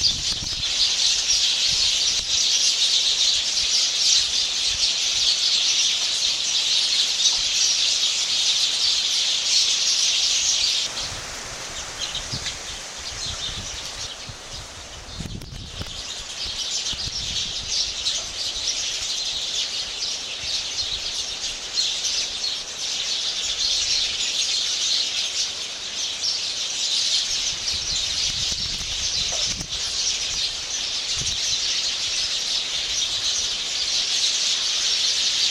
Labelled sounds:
House Sparrow (Passer domesticus)